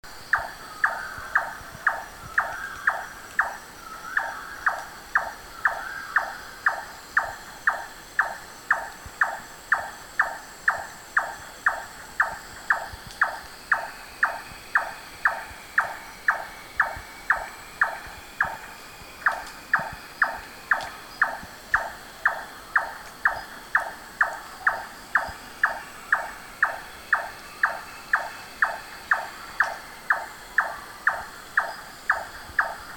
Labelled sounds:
Large-tailed Nightjar (Caprimulgus macrurus)
- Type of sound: song
- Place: Baan Maka Chalet, near Kaeng Krachan NP, Phetchaburi, Thailand
- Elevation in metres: 140
- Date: 2014-03-13 06:00
- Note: 5 birds present in bamboo groves around lodge, at dawn